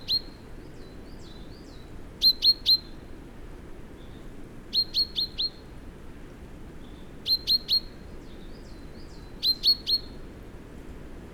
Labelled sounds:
Common Chaffinch (Fringilla coelebs)
- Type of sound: call